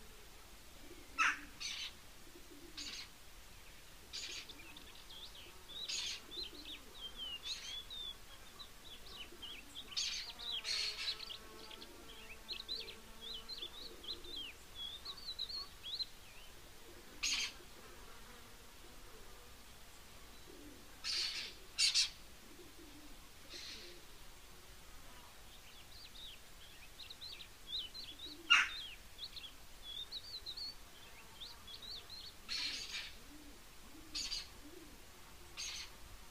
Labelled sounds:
Lesser Kestrel (Falco naumanni)